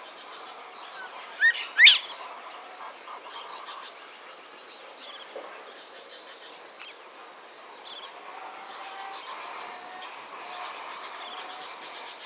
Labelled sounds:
Crested Bobwhite (Colinus cristatus)
- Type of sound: song